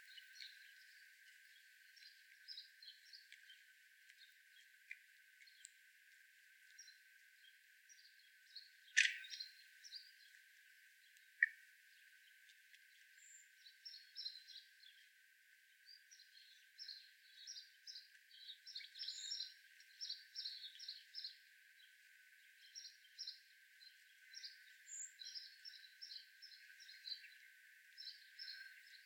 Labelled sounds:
Eurasian Tree Sparrow (Passer montanus)
- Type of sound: song